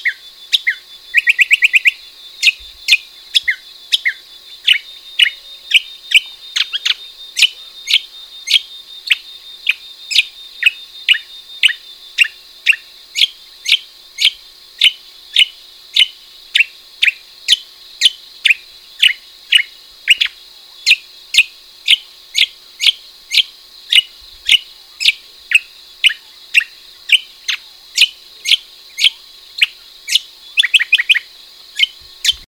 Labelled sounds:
Indonesian Honeyeater (Lichmera limbata)